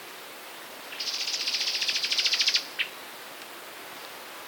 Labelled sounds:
Island Thrush (Turdus poliocephalus)
- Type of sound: flight call
- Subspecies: thomassoni
- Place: Luzon; Mt. Polis, Philippines
- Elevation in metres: 1900
- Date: 1985-03-03 08:40
- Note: Tall bushes and grasses on steep slope above the road, near summit of pass. One in flight